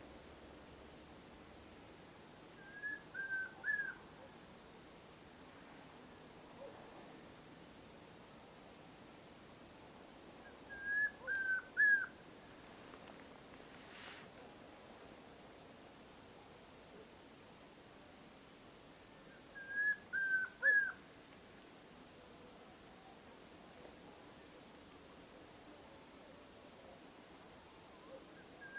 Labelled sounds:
Chestnut-crowned Antpitta (Grallaria ruficapilla)
- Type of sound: song